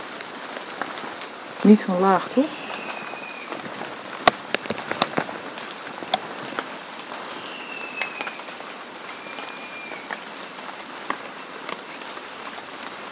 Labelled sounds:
Spotted Woodcreeper (Xiphorhynchus erythropygius)
- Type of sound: song
- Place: Fortuna Forest Reserve, Chiriquí, Panama
- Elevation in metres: 1400
- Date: 2012-08-20
- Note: former mystery recording